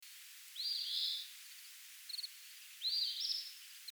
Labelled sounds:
Eastern Phoebe (Sayornis phoebe)
- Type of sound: song
- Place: Lazy UO Ranch, Las Animas County, Colorado, United States
- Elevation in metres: 1700
- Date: 2014-05-24 09:37
- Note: Although the Eastern Phoebe is at the periphery of its range in southeastern Colorado, the species can be surprisingly numerous in the canyons of Las Animas County. This bird was one of at least 11 documented during three days at the site